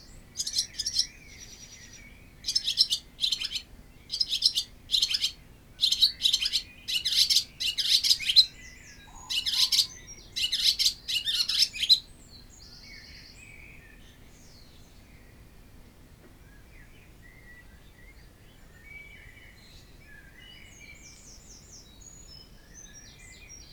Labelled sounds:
Barn Swallow (Hirundo rustica)
- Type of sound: song